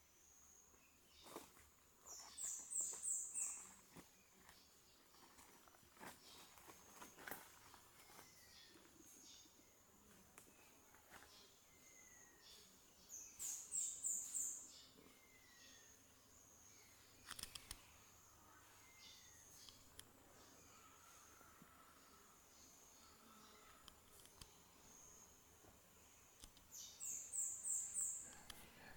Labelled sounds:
Speckled Spinetail (Cranioleuca gutturata)
- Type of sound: song
- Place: Anavilhanas Archipelago, Amazonas, Brazil
- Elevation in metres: 10
- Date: 2020-12-26 09:30